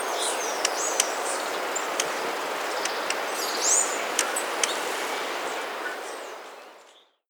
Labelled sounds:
Tolima Blossomcrown (Anthocephala berlepschi)
- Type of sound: flight call
- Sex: male
- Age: juvenile
- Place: Ukuku Rural Lodge, Juntas, Ibague, Tolima, Colombia @ (4.5585, -75.3275), Colombia
- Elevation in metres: 1900
- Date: 2020-07-04 09:00